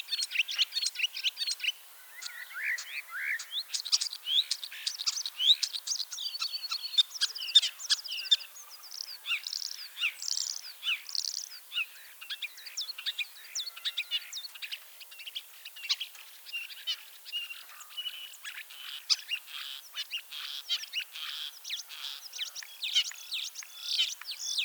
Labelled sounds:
Common Starling (Sturnus vulgaris)